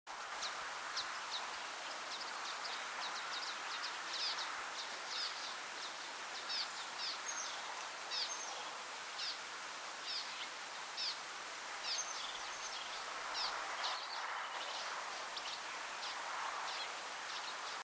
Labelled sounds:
Common Waxbill (Estrilda astrild)